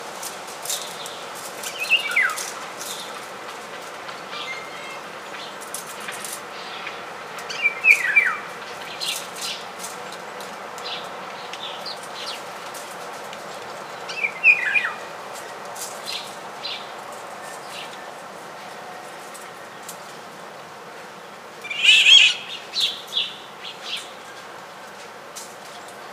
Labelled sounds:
Eurasian Golden Oriole (Oriolus oriolus)
- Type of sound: call, song
- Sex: male
- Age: adult
- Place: Montpellier, Hérault, Occitanie, France
- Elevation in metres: 40
- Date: 2023-08-03 08:25